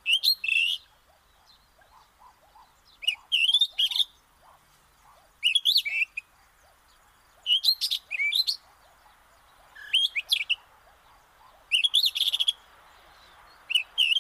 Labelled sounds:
Rufous-tailed Scrub Robin (Cercotrichas galactotes)
- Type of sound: song